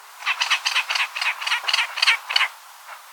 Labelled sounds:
Great Spotted Cuckoo (Clamator glandarius)
- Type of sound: flight call
- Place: Bezouce, Gard, Occitanie, France
- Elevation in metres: 70
- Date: 2017-04-10 20:00